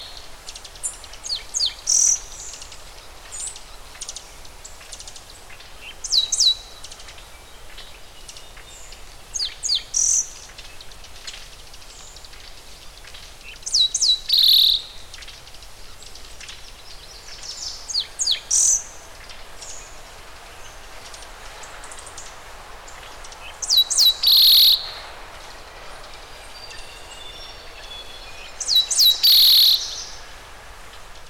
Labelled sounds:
Collared Towhee (Pipilo ocai)
- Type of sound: song
- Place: Valle Nacional road, Oaxaca, Mexico
- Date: 2001-03-19 12:00
- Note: ID certainty 100%. (Archiv. tape 124 side B track 18 seq. A)